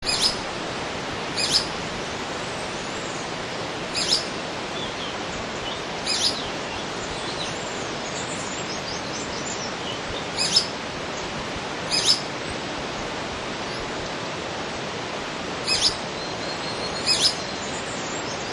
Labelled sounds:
Golden-crowned Flycatcher (Myiodynastes chrysocephalus)
- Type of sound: call
- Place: Pillahuata, Manu Road, Peru
- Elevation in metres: 2420
- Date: 2006-04-27 11:00